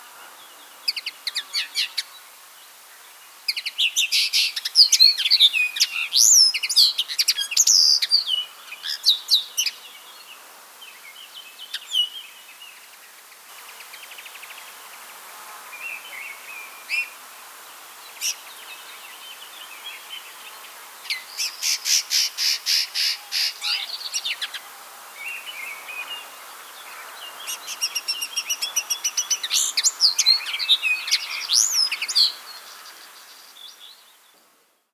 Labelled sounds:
Common Linnet (Linaria cannabina)
- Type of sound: song